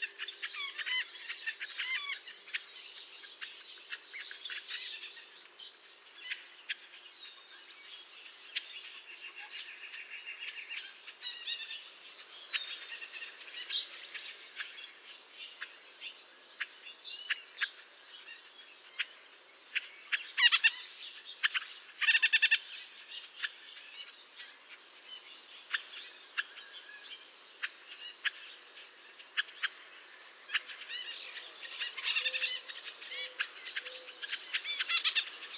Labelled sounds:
White-breasted Nuthatch (Sitta carolinensis)